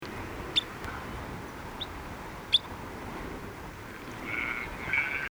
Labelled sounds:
Two-banded Plover (Charadrius falklandicus)
- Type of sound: call
- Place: Peeble Island, Falkland Island, United Kingdom
- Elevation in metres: 40
- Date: 2013-11-27 06:00